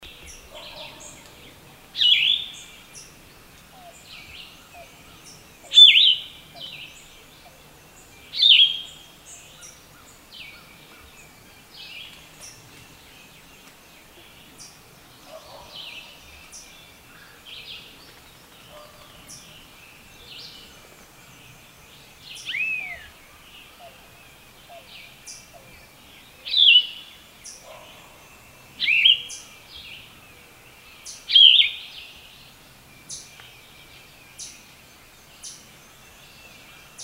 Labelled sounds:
Yellow-throated Vireo (Vireo flavifrons)
- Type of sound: song
- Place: Foothills Parkway, Walland, Tennessee, United States
- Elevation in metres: 1000
- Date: 2012-05-06
- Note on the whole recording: Response to playback of XC100597, came down quite close